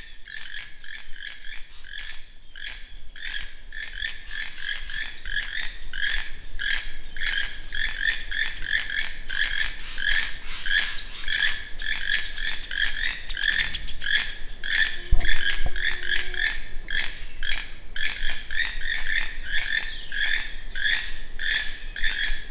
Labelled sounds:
Keel-billed Toucan (Ramphastos sulfuratus)
- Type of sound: song